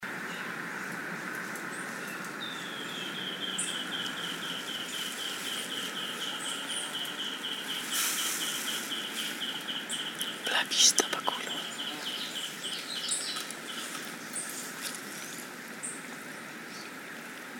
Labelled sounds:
Chusquea Tapaculo (Scytalopus parkeri)
- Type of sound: song
- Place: Reserva Tapichalaca, Valladolid, Zamora-Chinchipe, Ecuador
- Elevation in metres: 2500
- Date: 2014-12-18 09:00
- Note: An unseen bird called a couple of times from the undergrowth along the path in the reserve